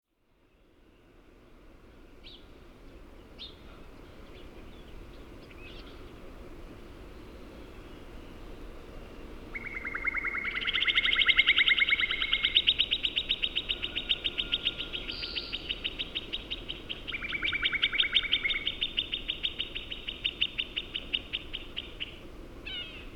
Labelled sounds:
Eastern Rock Nuthatch (Sitta tephronota)
- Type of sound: song
- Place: Nemrut Dagi, Turkey
- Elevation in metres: 950
- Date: 2007-05-30 06:00